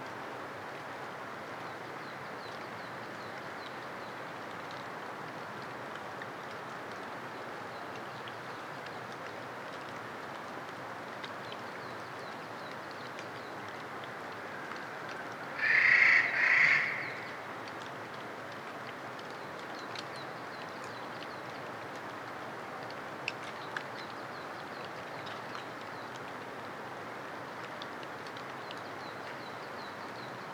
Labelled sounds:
Spotted Nutcracker (Nucifraga caryocatactes)
- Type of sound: call